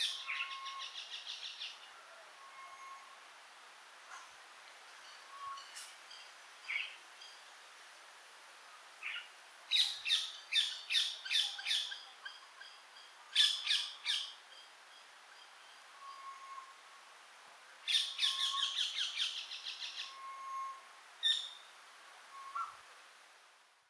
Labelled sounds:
Rose-ringed Parakeet (Psittacula krameri)
- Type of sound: call